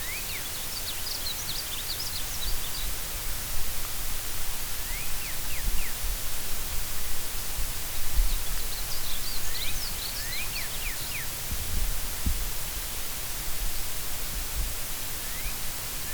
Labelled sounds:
Northern Cardinal (Cardinalis cardinalis)
- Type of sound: song